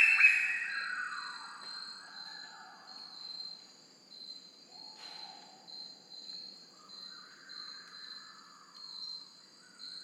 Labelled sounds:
Black-billed Koel (Eudynamys melanorhynchus)
- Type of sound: call